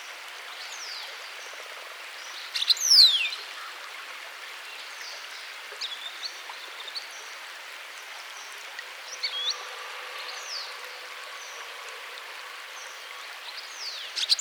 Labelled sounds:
White-browed Wagtail (Motacilla maderaspatensis)
- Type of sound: call